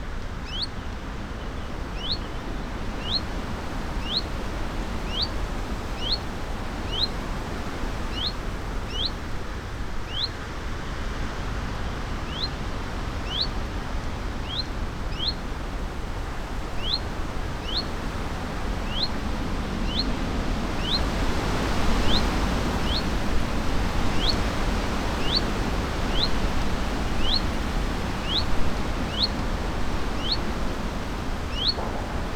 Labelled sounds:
Common Chiffchaff (Phylloscopus collybita)